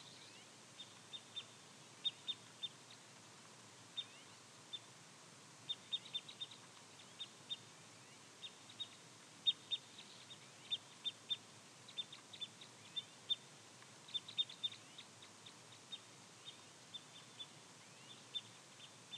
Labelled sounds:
Parrot Crossbill (Loxia pytyopsittacus)